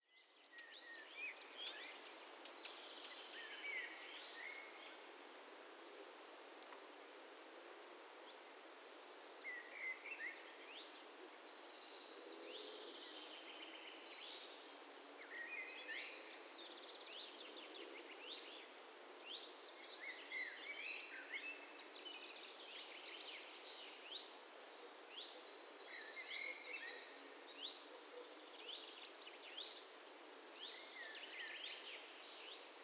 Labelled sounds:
Yellowhammer (Emberiza citrinella)
- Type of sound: alarm call
- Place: Gmina Wyry (near Wyry), Powiat mikołowski, śląskie, Poland
- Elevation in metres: 260
- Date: 2020-04-21 19:23